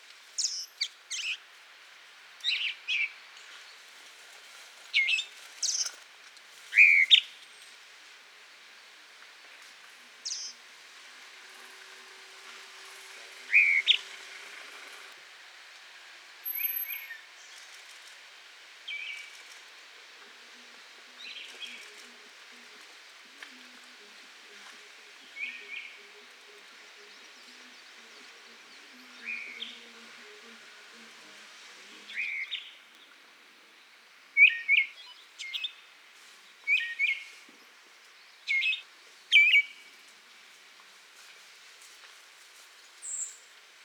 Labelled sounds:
Eyebrowed Thrush (Turdus obscurus)
- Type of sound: song
- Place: Road to Teplie Ozera, Irkutsk Oblast, Russian Federation
- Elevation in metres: 480
- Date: 2019-06-19 14:00